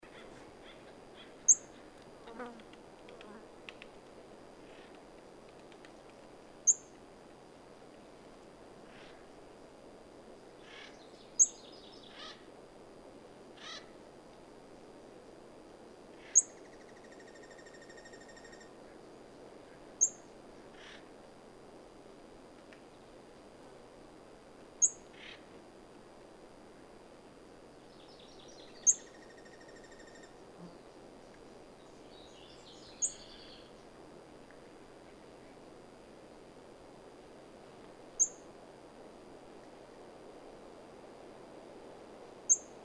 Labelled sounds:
Cordilleran Flycatcher (Empidonax occidentalis)
- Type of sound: female position note
- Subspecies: hellmayri
- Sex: female
- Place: South Fork Cave Creek Canyon, Chiricahua Mountains, Cochise County, Arizona, United States
- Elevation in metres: 1700
- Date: 2011-06-26 09:48
- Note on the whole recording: second recording of this bird